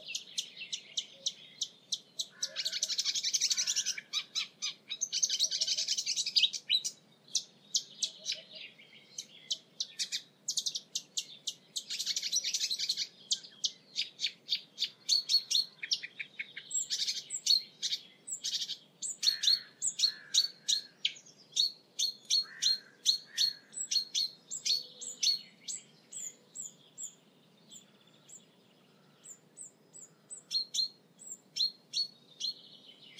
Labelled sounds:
Marsh Warbler (Acrocephalus palustris)
- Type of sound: song